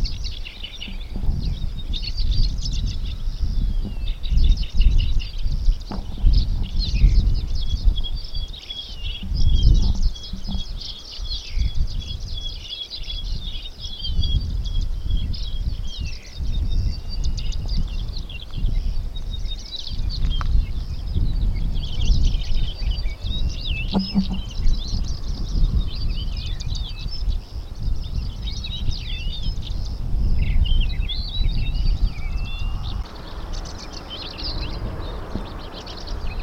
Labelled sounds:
Melodious Lark (Mirafra cheniana)